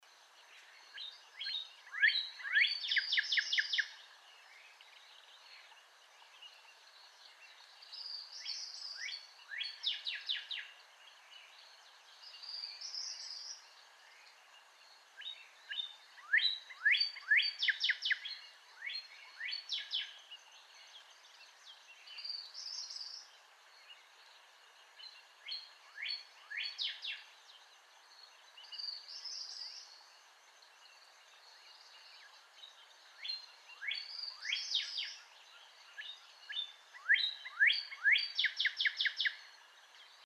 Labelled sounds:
Northern Cardinal (Cardinalis cardinalis)
- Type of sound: song
- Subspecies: affinis
- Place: Arroyo Uvalama, Álamos, Sonora, Mexico
- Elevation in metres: 400
- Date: 2018-07-19 05:05